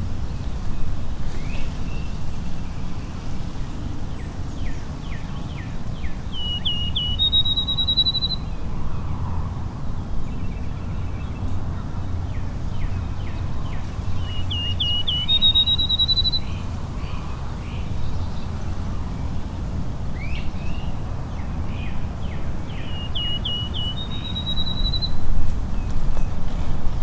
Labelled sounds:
Field Sparrow (Spizella pusilla)
- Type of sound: song